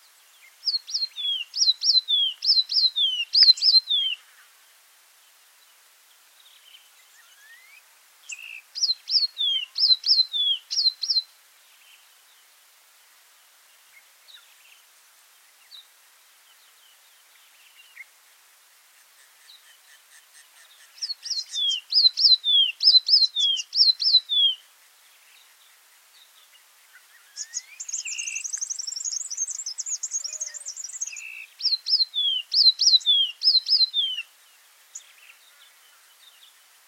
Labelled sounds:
Golden-breasted Bunting (Emberiza flaviventris)